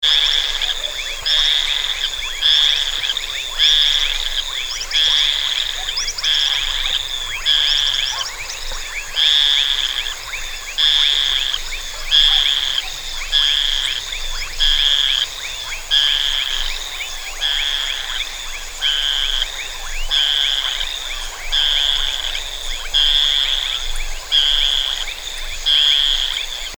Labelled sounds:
Ocellated Crake (Micropygia schomburgkii)
- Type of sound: canto
- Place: Micropygias Place - MD, Porto Velho-RO, Rondônia, Brazil
- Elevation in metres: 100
- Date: 2015-11-08 18:10
- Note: habitat:Amazônia - Campo aberto; recorder:Sony PCM-M10; microphone:Sennheiser ME-066; volume setting:7.; weather:Ensolarado